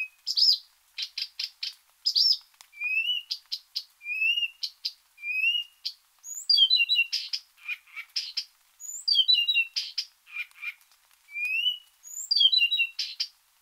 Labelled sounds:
Blyth's Reed Warbler (Acrocephalus dumetorum)